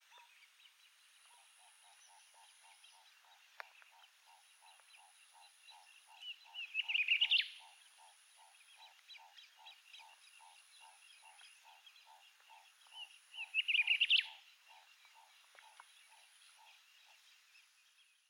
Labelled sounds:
Whistling Cisticola (Cisticola lateralis)
- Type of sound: song
- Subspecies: lateralis
- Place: Wulki Farm, Careysburg, Montserrado, Liberia
- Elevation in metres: 30
- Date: 2015-08-23 14:30